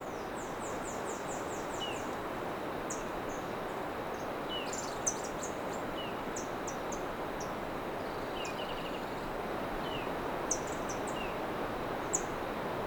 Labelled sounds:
Variegated Bristle Tyrant (Pogonotriccus poecilotis)
- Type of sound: call, song
- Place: Parque Regional Barbas-Bremen, Filandia, Quindio. Sector Barbas, Colombia
- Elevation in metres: 1800
- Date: 2007-11-18 06:50
- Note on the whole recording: Ref OHM008A. 2552. Dos individuos enm ramas externas en el dosel. Vocalización Natural. Bosque montano bajo